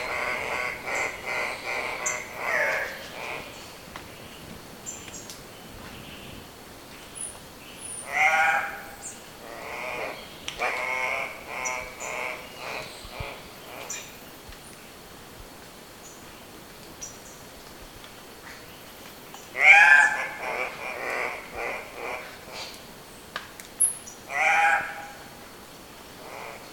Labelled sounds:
Andean Cock-of-the-rock (Rupicola peruvianus)
- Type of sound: call
- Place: Canaan - Ratachal 1, Peru
- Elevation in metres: 2100
- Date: 2022-07-07 09:00
- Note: at a lek